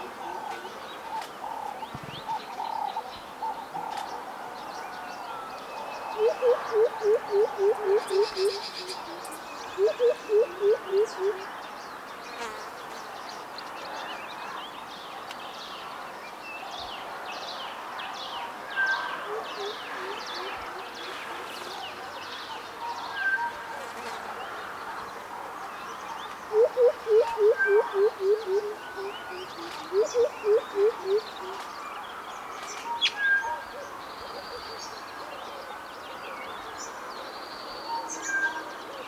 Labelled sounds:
Blue-headed Coucal (Centropus monachus)
- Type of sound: song